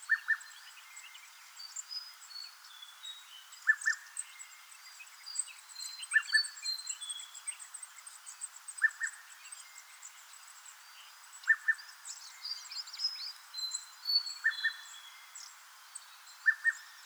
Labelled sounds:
Black-throated Bushtit (Aegithalos concinnus)
- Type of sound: call